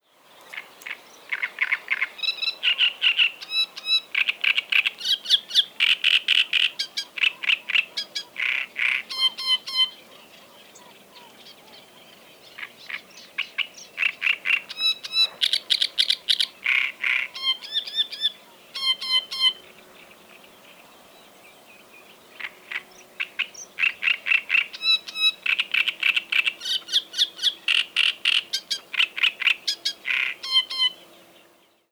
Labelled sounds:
Great Reed Warbler (Acrocephalus arundinaceus)
- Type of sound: song
- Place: Cudrefin, Broye-Vully, Vaud, Switzerland
- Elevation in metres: 420
- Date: 2019-05-31 08:00